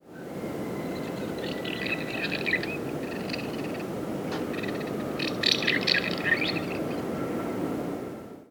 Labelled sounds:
Common House Martin (Delichon urbicum)
- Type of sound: call, song
- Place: Luz de Tavira (near Luz (Luz de Tavira)), Tavira, Faro, Portugal
- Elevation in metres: 40
- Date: 2023-03-16 04:22